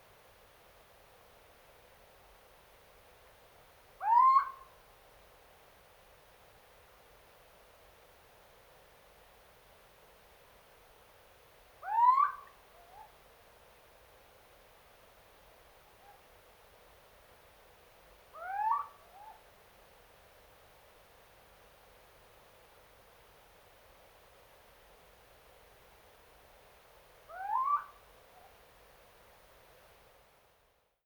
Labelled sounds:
Little Owl (Athene noctua)
- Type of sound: song